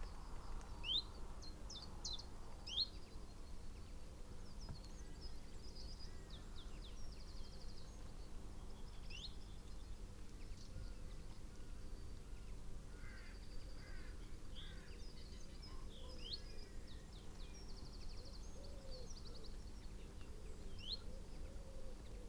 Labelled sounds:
Common Chiffchaff (Phylloscopus collybita)